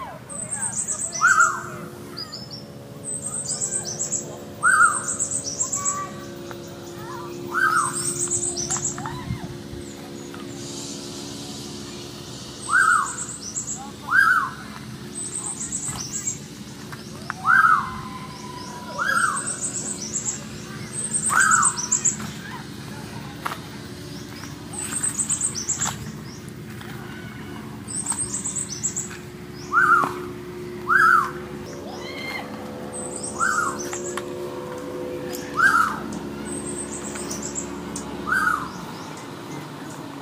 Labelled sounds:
Asian Koel (Eudynamys scolopaceus)
- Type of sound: call